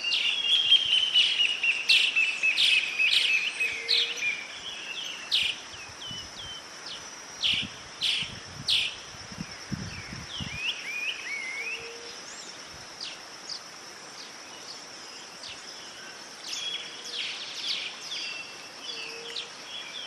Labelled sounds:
Grey-breasted Martin (Progne chalybea)
- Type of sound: song